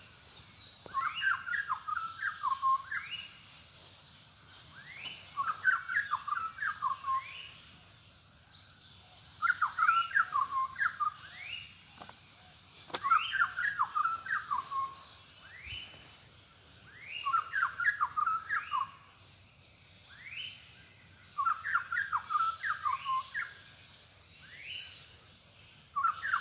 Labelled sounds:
Pied Butcherbird (Cracticus nigrogularis)
- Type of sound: dawn song
- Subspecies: picatus
- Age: adult
- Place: Pine Creek, Victoria Daly Region, Northern Territory, Australia
- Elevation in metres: 200
- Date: 2022-09-17 06:07
- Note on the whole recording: predawn song (different bird to that in recording XC759715)